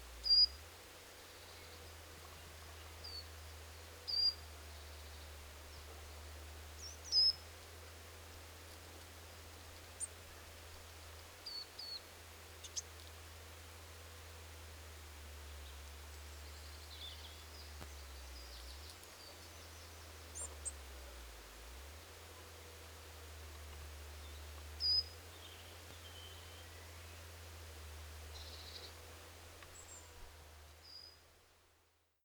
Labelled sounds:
Coal Tit (Periparus ater)
- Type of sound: call